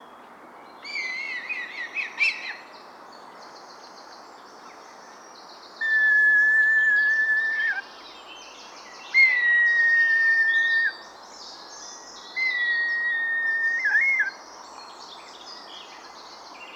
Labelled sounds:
Red Kite (Milvus milvus)
- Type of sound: call
- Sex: male
- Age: adult
- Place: Gateshead, England, United Kingdom
- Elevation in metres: 30
- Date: 2009-06-10 08:30
- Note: perched, in response to overflying conspecifics. Wing tag WT15